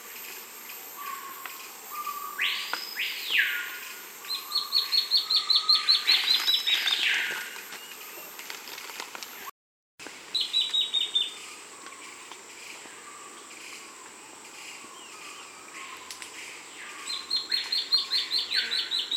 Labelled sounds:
Black-faced Antbird (Myrmoborus myotherinus)
- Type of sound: song